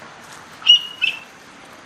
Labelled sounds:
Pale-crested Woodpecker (Celeus lugubris)
- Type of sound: song
- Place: Bonito, Mato Grosso do Sul State, Brazil
- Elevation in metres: 500
- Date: 2019-03-02 16:43